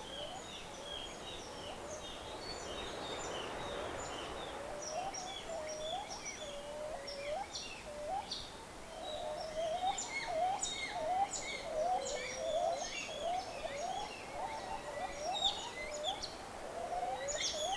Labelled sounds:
Grey-faced Petrel (Pterodroma gouldi)
- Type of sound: flight call